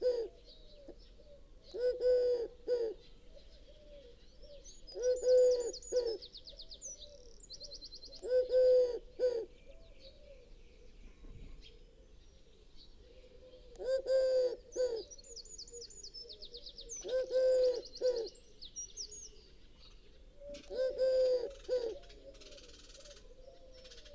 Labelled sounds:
Eurasian Collared Dove (Streptopelia decaocto)
- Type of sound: song